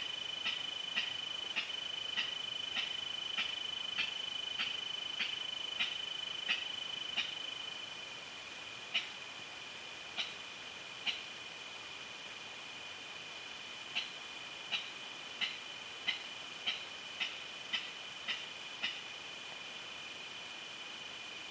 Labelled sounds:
Ridgway's Rail (Rallus obsoletus)
- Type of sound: song